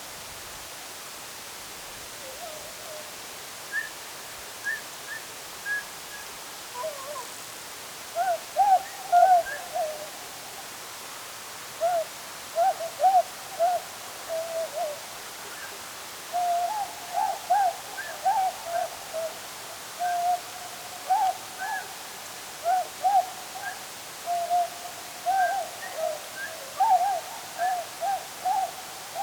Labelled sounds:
Tundra Swan (Cygnus columbianus)
- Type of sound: nocturnal flight call